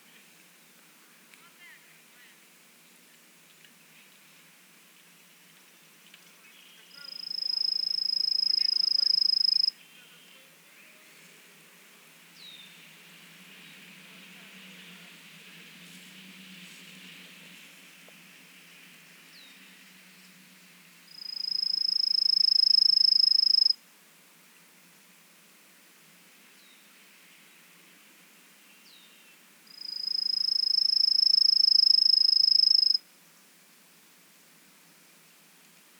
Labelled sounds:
Chipping Sparrow (Spizella passerina)
- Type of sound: song